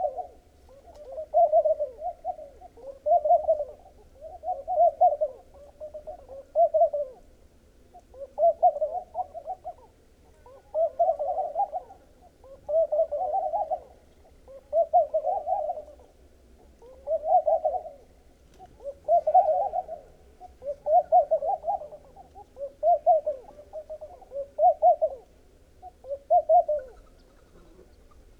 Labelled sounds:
Laughing Dove (Spilopelia senegalensis)
- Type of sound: song